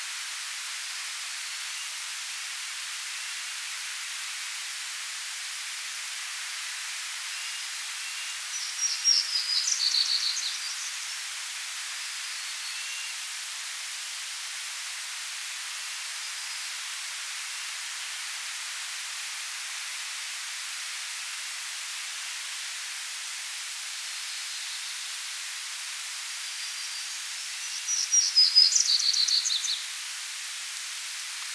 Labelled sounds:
Townsend's Warbler (Setophaga townsendi)
- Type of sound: song
- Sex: male
- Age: adult
- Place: Bear Springs, Wasco County, Oregon, United States
- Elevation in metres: 950
- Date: 2020-06-11 11:51